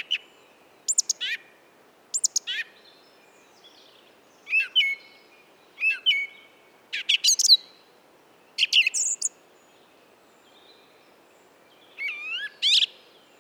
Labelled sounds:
Song Thrush (Turdus philomelos)
- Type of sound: song